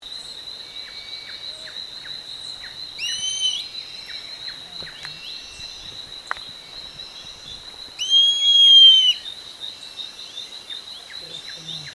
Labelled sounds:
Rusty-margined Flycatcher (Myiozetetes cayanensis)
- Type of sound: call
- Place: Serra Nova, Cristalino Jungle Lodge, Mato Grosso, Brazil
- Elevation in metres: 340
- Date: 2018-10-10 09:00